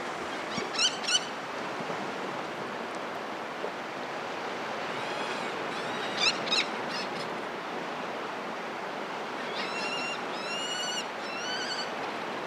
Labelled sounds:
Eleonora's Falcon (Falco eleonorae)
- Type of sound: flight call
- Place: Capo Sandalo (near La Caletta), Provincia del Sud Sardegna, Sardegna, Italy
- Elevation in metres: 60
- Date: 2021-10-02 12:00
- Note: Call in flight near the colony. Sound of the sea in background. +6dB